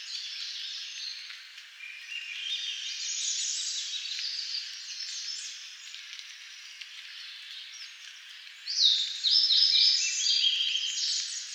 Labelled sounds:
Sooty Fox Sparrow (Passerella unalaschcensis)
- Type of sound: song